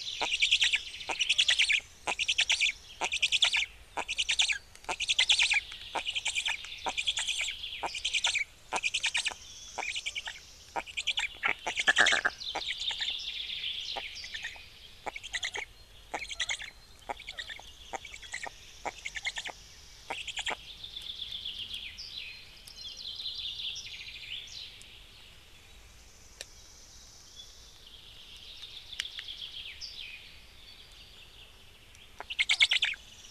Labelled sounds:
Black Stork (Ciconia nigra)